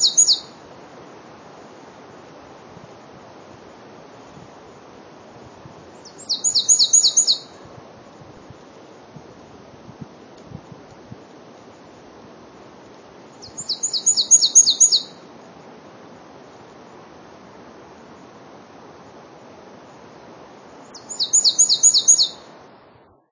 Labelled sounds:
Marsh Tit (Poecile palustris)
- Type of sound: song